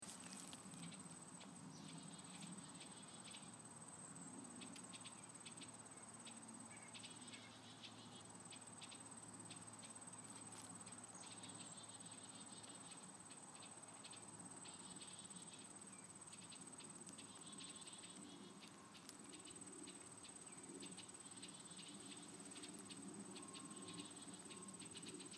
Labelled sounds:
Eastern Bluebird (Sialia sialis)
- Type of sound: call
- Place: Tama (near Burlington), Des Moines, Iowa, United States
- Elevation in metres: 220
- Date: 2015-10-22 13:00
- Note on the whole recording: This was a group of five or six birds foraging and chasing each other around in a nearby locust tree about 40' away. The calls they are making are primarily a dry 'chuck' type call, interspersed with their typical more melodic whistled call